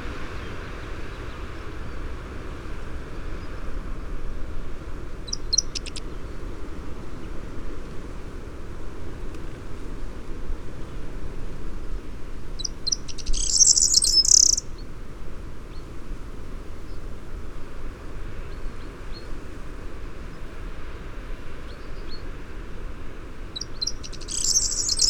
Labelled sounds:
Corn Bunting (Emberiza calandra)
- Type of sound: song